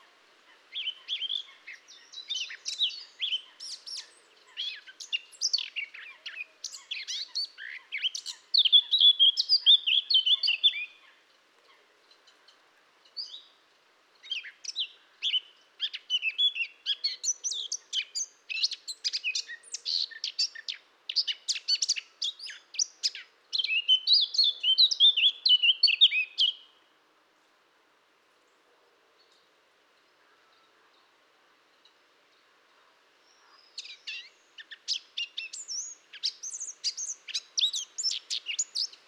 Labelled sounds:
Eurasian Blackcap (Sylvia atricapilla)
- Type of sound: song
- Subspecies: atricapilla
- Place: Haselbacher Teiche, Germany
- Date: 2017-04-16 13:13